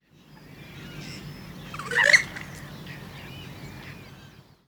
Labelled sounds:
Western Swamphen (Porphyrio porphyrio)
- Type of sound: call
- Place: Marjal dels Moros (Sagunt), Valencia, Comunidad Valenciana, Spain
- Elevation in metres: 0
- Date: 2020-06-23 06:53